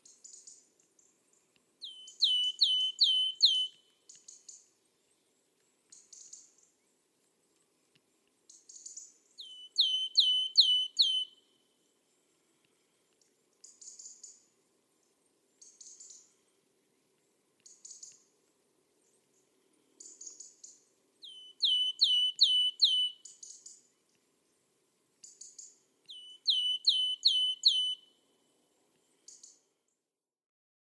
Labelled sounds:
Willow Tit (Poecile montanus)
- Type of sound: song